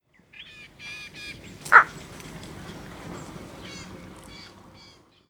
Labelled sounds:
Squacco Heron (Ardeola ralloides)
- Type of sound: call, flight call
- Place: Vauvert, Gard, Occitanie, France
- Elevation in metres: 0
- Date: 2017-07-29 08:00